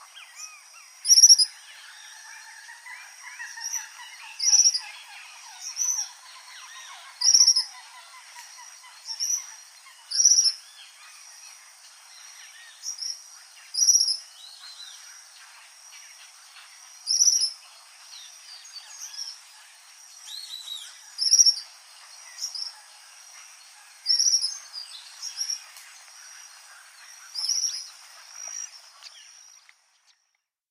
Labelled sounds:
Tropical Kingbird (Tyrannus melancholicus)
- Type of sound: call
- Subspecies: melancholicus
- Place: Reserva Ecológica de Guapi Açu (REGUA), RJ, Brazil
- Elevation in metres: 30
- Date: 2015-10-29 17:30